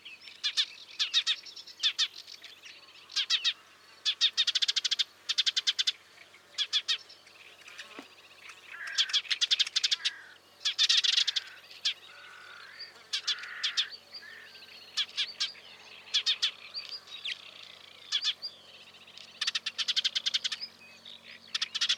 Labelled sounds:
Eurasian Tree Sparrow (Passer montanus)
- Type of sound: call